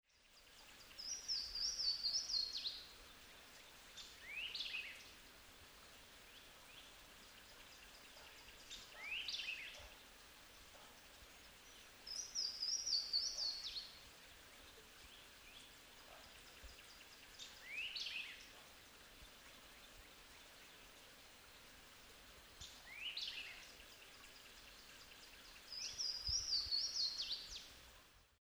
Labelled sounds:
Louisiana Waterthrush (Parkesia motacilla)
- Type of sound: song
- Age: adult
- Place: Reimer's Ranch Park, Travis, Texas, United States
- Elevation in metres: 240
- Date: 2020-03-24 07:50